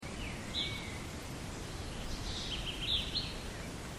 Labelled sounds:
Euler's Flycatcher (Lathrotriccus euleri)
- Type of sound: song
- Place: Banhado do Maçarico region, Rio Grande, Rio Grande do Sul, Brazil
- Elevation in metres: 12
- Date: 2011-10-06 09:00